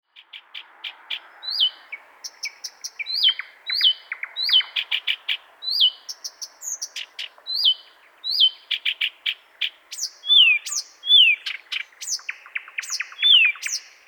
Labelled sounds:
Blyth's Reed Warbler (Acrocephalus dumetorum)
- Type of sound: song
- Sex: male
- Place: Działdowo, Działdowo County, Warmian-Masurian Voivodeship, Poland
- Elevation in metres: 140
- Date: 2014-06-06 23:30
- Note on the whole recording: Same bird XC181527